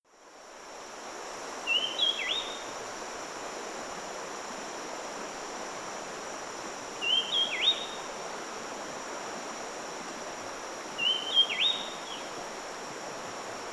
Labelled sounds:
White-chested Babbler (Pellorneum rostratum)
- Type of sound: song
- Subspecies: macropterum
- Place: Sarawak; Sri Aman Division, Batang Ai National Park, Lubang Baya field station, Malaysia
- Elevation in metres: 150
- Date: 2017-10-02 08:15